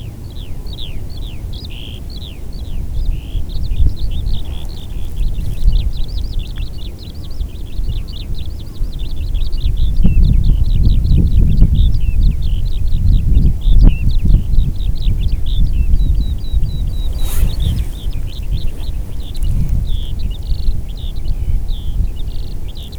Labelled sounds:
Eurasian Skylark (Alauda arvensis)
- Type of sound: song